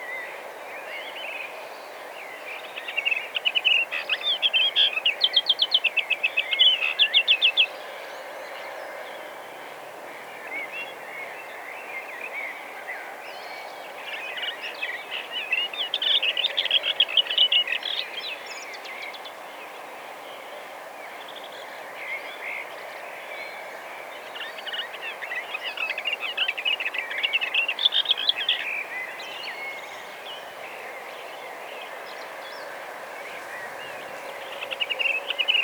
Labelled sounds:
Booted Warbler (Iduna caligata)
- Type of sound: song